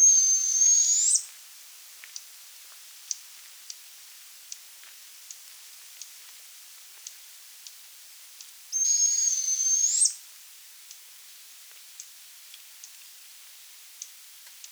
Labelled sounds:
Northern Hawk-Owl (Surnia ulula)